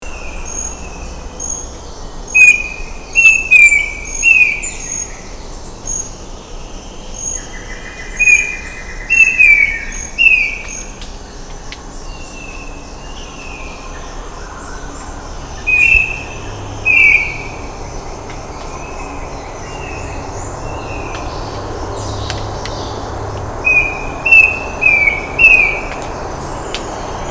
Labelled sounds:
Chestnut-backed Antbird (Poliocrania exsul)
- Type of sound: song
- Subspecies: occidentalis
- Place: Puntarenas, Costa Rica
- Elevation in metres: 30
- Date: 2014-07-25 06:00